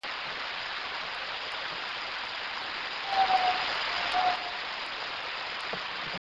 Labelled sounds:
Yellow-legged Tinamou (Crypturellus noctivagus)
- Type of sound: song
- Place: Nucleo Curucutu - PE Serra do Mar, Itanhaém, São Paulo, Brazil
- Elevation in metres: 50
- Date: 2008-12-30 07:25